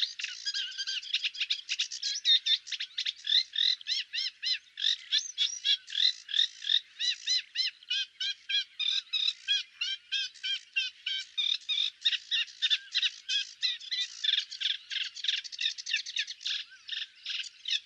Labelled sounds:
Eurasian Reed Warbler (Acrocephalus scirpaceus)